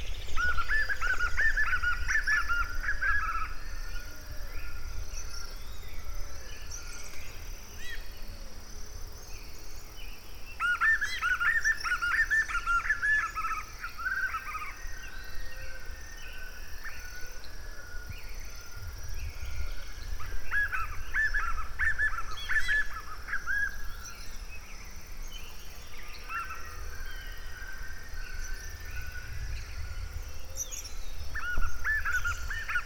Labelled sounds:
White-eared Puffbird (Nystalus chacuru)
- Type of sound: song